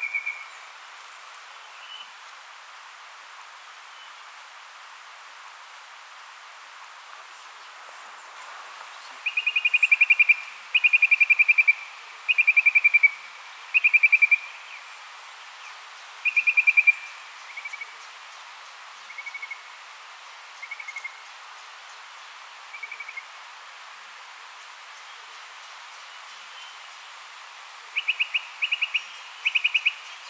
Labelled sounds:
Western Tinkerbird (Pogoniulus coryphaea)
- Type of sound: song